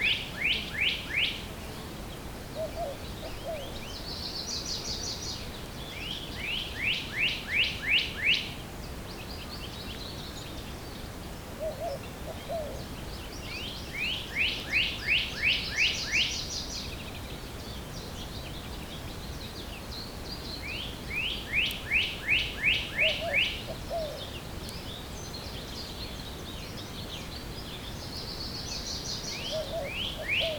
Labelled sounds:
Northern Cardinal (Cardinalis cardinalis)